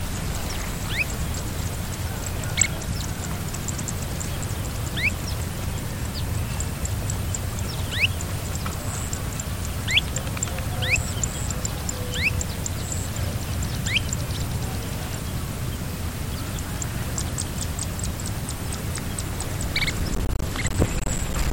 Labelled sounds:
Javan Plover (Charadrius javanicus)
- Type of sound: call
- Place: Legonkulon, Subang, Jawa Barat, Indonesia
- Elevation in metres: 10
- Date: 2014-09-25 07:00